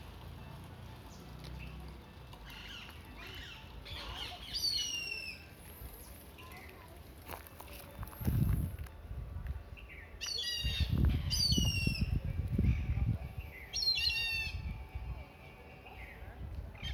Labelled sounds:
Indian Grey Hornbill (Ocyceros birostris)